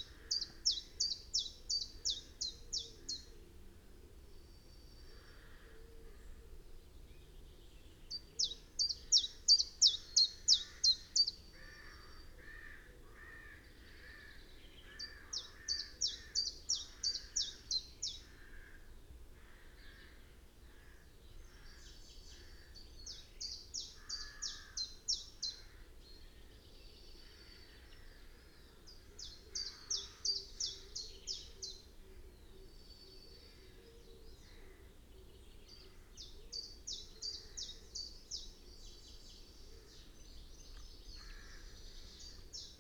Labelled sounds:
Common Chiffchaff (Phylloscopus collybita)
- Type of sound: song